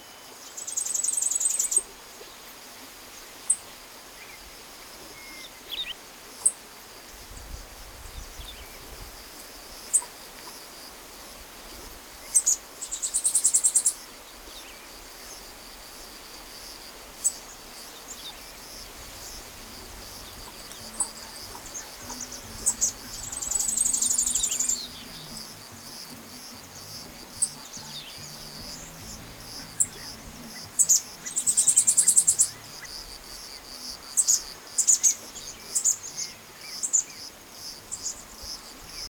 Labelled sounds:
Grassland Yellow Finch (Sicalis luteola)